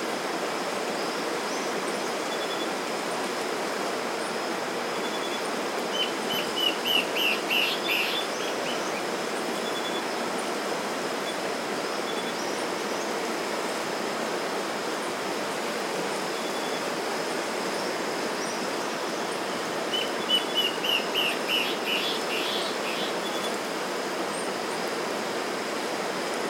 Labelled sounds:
Peruvian Warbling Antbird (Hypocnemis peruviana)
- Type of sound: song